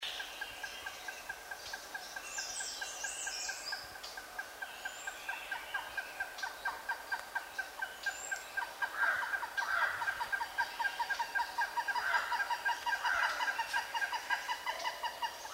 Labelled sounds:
Malabar Pied Hornbill (Anthracoceros coronatus)
- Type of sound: call, courtship call
- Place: krishnapur Trail, North Goa, Goa, India
- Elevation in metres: 170
- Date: 2017-01-26 09:20